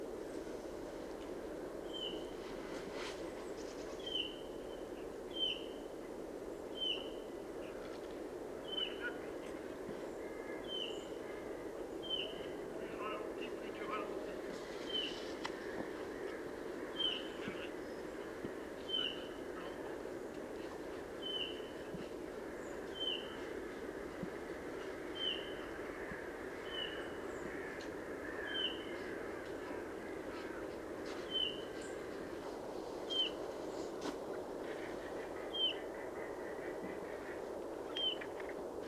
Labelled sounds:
Eurasian Bullfinch (Pyrrhula pyrrhula)
- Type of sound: call
- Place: Saint-Quentin-en-Tourmont, Somme, Picardy, France
- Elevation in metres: 10
- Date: 2018-12-27 09:00